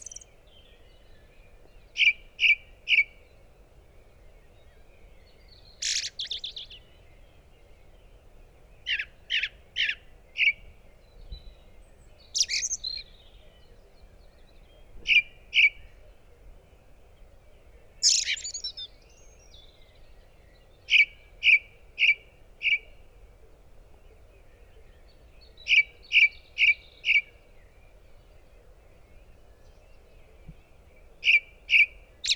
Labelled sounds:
Ring Ouzel (Turdus torquatus)
- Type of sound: song